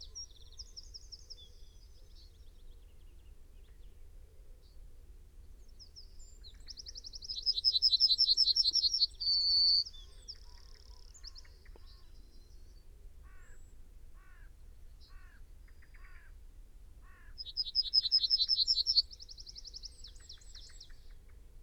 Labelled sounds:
Yellowhammer (Emberiza citrinella)
- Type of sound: song